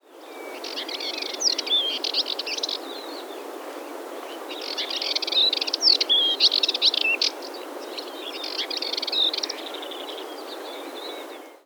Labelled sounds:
Sardinian Warbler (Curruca melanocephala)
- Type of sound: song
- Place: Salinas da Ribeira do Almargem, Tavira, Faro, Portugal
- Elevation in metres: 0
- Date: 2021-03-28 17:54